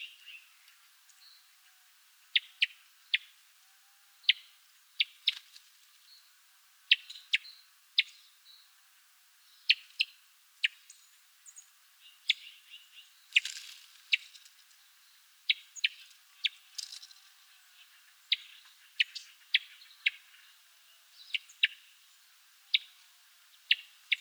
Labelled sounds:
Hermit Thrush (Catharus guttatus)
- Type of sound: call